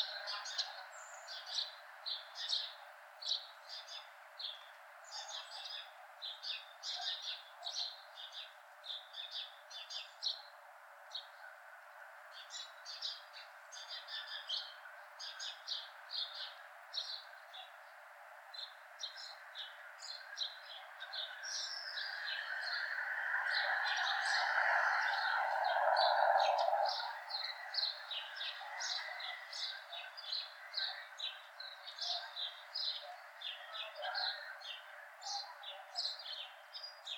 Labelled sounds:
Eurasian Tree Sparrow (Passer montanus)
- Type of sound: song